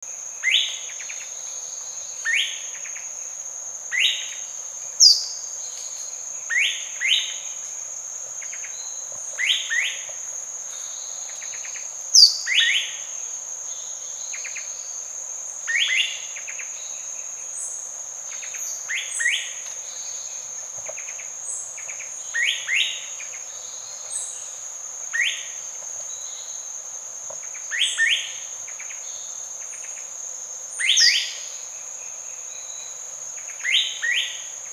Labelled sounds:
Blue-backed Manakin (Chiroxiphia pareola)
- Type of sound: call
- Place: Belmonte, Bahia, Brazil
- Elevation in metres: 20
- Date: 2017-07-12 07:00
- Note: FCF 2711